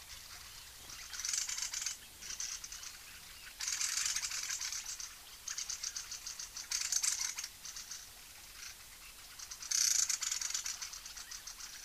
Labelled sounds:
Mistle Thrush (Turdus viscivorus)